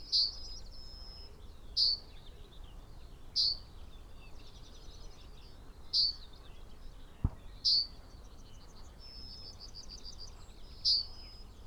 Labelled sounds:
Yellowhammer (Emberiza citrinella)
- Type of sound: call